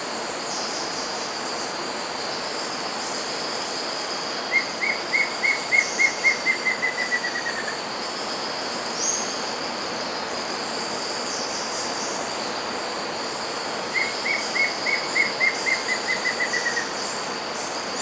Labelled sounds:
Spot-breasted Antvireo (Dysithamnus stictothorax)
- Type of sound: song